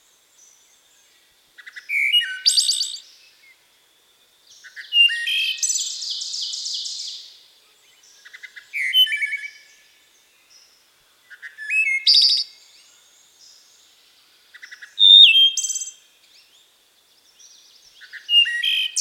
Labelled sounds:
Wood Thrush (Hylocichla mustelina)
- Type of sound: song